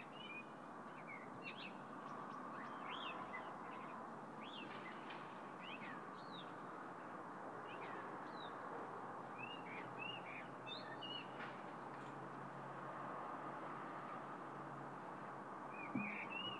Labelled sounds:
Common Blackbird (Turdus merula)